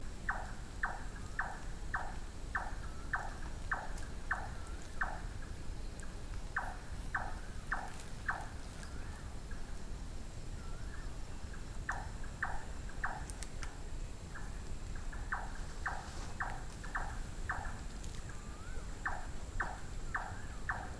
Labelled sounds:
Large-tailed Nightjar (Caprimulgus macrurus)
- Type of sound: song
- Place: Ban Maka, Kaeng Krachan, Phetchaburi, Thailand
- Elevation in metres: 130
- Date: 2014-02-07 05:30